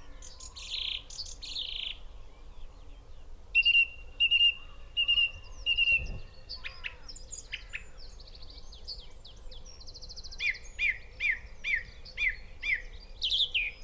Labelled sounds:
Song Thrush (Turdus philomelos)
- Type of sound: song